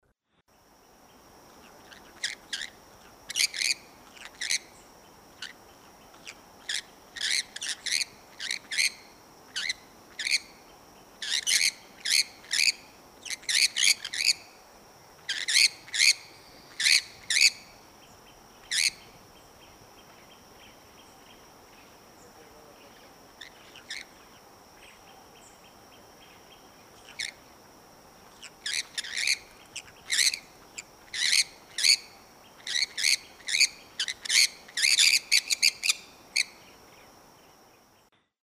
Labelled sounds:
Maroon-tailed Parakeet (Pyrrhura melanura)
- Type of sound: call
- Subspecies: pacifica
- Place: Cotopaxi: Las Palmas-La Chala, Ecuador
- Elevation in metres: 1700
- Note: Moore et al. 2013: Bird Sounds of Ecuador DVD Perched flock